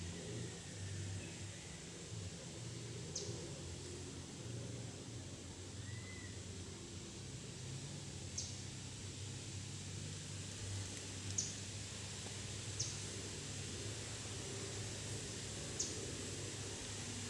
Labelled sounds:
Blackburnian Warbler (Setophaga fusca)
- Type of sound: call
- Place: Las Lajas, Izalco, Sonsonate. Área Natural Protegida Las Lajas, El Salvador
- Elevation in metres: 1000
- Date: 2015-04-04 16:30
- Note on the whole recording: Two birds foraging seen on the top of a tree without foliage